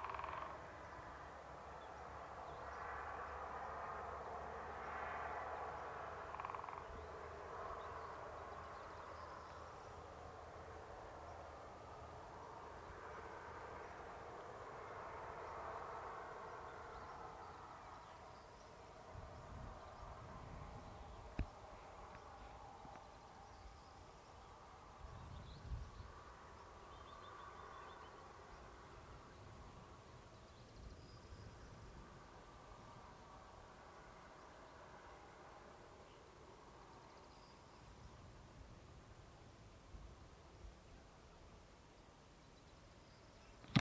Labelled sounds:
Great Spotted Woodpecker (Dendrocopos major)
- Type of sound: drumming